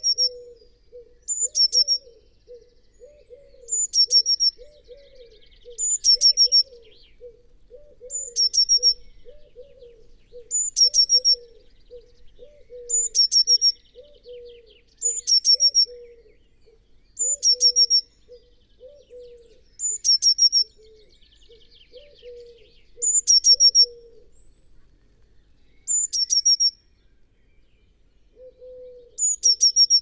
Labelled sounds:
Eurasian Blue Tit (Cyanistes caeruleus)